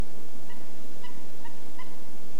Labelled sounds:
Common Moorhen (Gallinula chloropus)
- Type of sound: nocturnal flight call
- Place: Beaumont-lès-Valence, Drôme, Auvergne-Rhône-Alpes, France
- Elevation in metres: 150
- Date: 2020-04-04 23:28